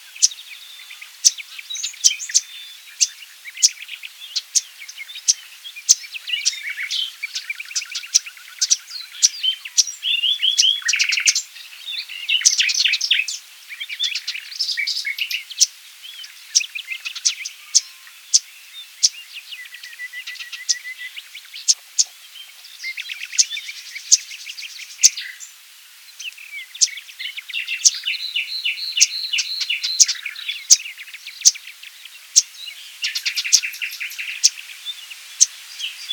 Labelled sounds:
Cetti's Warbler (Cettia cetti)
- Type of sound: alarm call
- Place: Vauvert, Gard, Languedoc-Roussillon, France
- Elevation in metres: 0
- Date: 2017-05-19 21:30